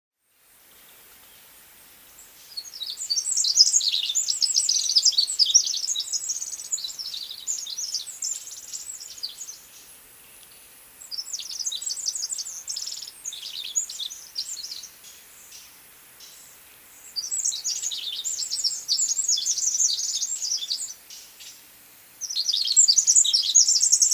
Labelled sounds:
Pacific Wren (Troglodytes pacificus)
- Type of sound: song
- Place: Patrick Point State Park, Humboldt County, California, United States
- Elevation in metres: 100
- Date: 2017-01-28 08:22